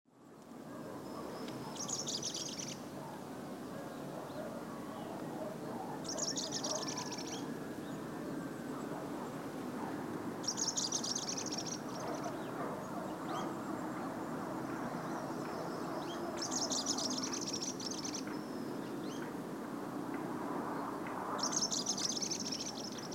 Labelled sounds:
Black Flowerpiercer (Diglossa humeralis)
- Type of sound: song
- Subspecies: aterrima
- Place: Parque Universitario (PUEAR), Universidad Nacional de Loja, Loja, Ecuador
- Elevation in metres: 2300
- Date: 2013-10-20 09:00